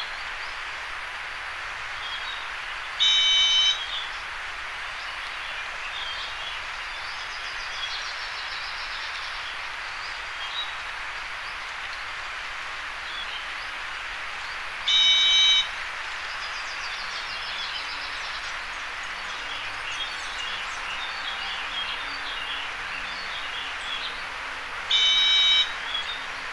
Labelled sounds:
White-eared Solitaire (Entomodestes leucotis)
- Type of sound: song